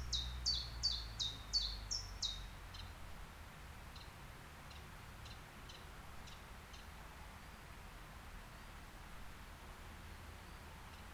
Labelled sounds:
Common Chiffchaff (Phylloscopus collybita)